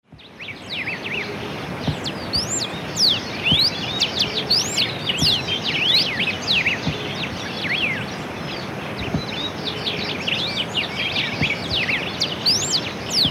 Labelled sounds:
Rusty-browed Warbling Finch (Microspingus erythrophrys)
- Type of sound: song
- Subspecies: cochabambae
- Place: Chuquisaca: 7 km N Sopachuy, Bolivia
- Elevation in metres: 2500
- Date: 1995-03-26
- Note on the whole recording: Deciduous forest admixed with Alnus and Podocarpus. Ref.: NK CXA 208-221, 277-283